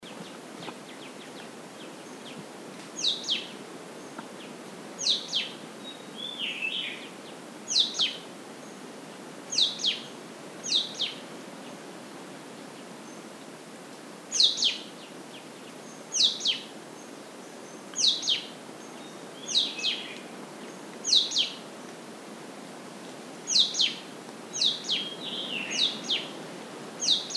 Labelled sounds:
Mountain Bulbul (Ixos mcclellandii)
- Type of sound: song
- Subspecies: griseiventer
- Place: Mt Bidoup peak, Vietnam
- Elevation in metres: 2100
- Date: 2014-03-05 16:36